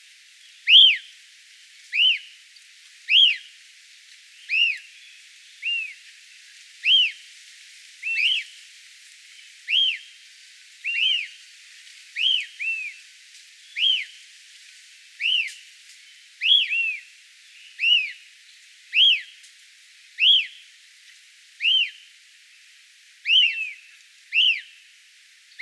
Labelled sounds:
Chilean Elaenia (Elaenia chilensis)
- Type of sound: call